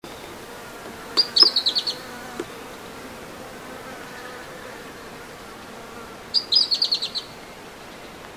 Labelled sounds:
Pink Robin (Petroica rodinogaster)
- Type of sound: song
- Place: Yarra Ranges National Park (near McMahons Creek), Victoria, Australia
- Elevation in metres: 700
- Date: 2015-02-08 09:00